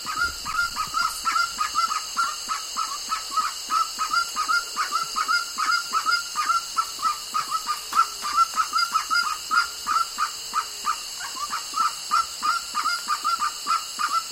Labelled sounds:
Pale-vented Bush-hen (Amaurornis moluccana)
- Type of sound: call
- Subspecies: moluccana
- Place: Weda, Central Halmahera, North Maluku, Indonesia
- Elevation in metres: 200
- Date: 2013-09-17 10:00